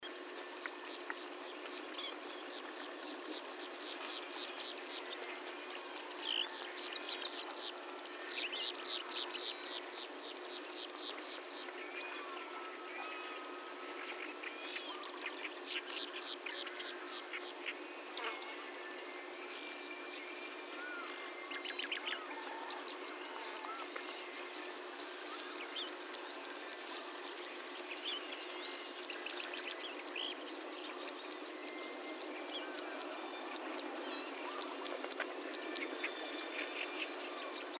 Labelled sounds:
Zitting Cisticola (Cisticola juncidis)
- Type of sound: flight call, song
- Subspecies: tinnabulans
- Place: Phnom Krom Marsh, nr Siem Reap, Cambodia
- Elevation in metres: 10
- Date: 2013-03-13 07:10